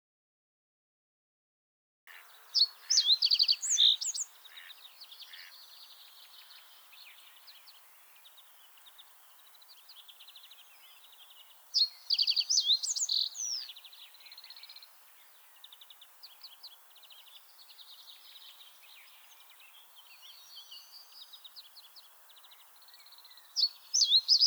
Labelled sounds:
Common Reed Bunting (Emberiza schoeniclus)
- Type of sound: song
- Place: Moorwiese near Finning, Landsberg/Lech, Oberbayern, Bayern, Germany
- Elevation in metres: 650
- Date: 2018-04-18 06:20